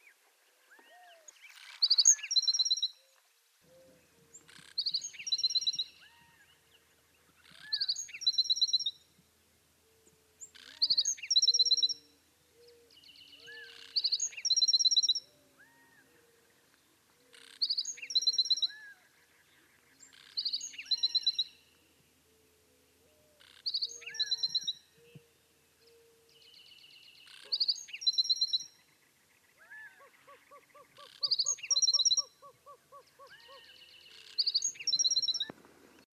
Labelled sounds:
Black-throated Sparrow (Amphispiza bilineata)
- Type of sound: song